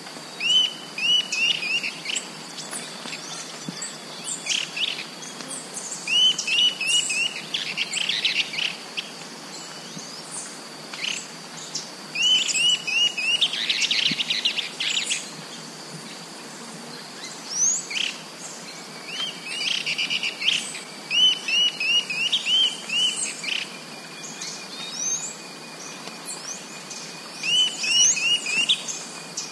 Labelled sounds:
Yungas Tyrannulet (Phyllomyias weedeni)
- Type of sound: call